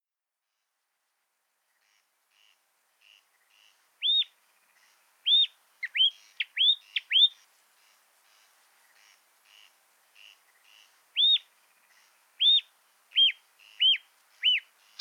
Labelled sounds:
Marsh Warbler (Acrocephalus palustris)
- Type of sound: imitation, song
- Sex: male
- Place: Bemmel, Lingewaard, Gelderland, Netherlands
- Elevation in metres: 10
- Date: 2018-05-24 23:38